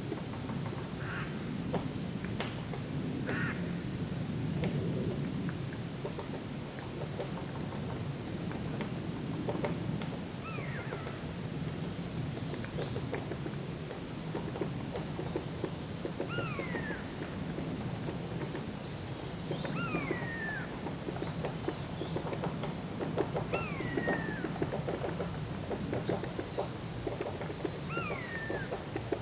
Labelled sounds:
Black Woodpecker (Dryocopus martius)